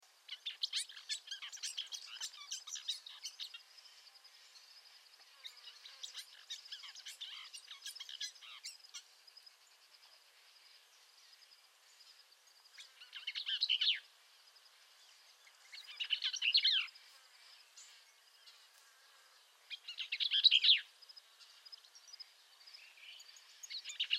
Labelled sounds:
Bell's Vireo (Vireo bellii)
- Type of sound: song
- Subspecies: arizonae
- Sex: male
- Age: adult
- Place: Round Valley, Chiricahua Mountains, Cochise Co., Arizona, United States
- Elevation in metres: 1300
- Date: 2020-07-25 07:41
- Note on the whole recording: singing interspersed low-volume complex song (start, and, louder, 1:29 and 2:21) and regular song; I moved closer at one point, but never did adjust the gain; another in the background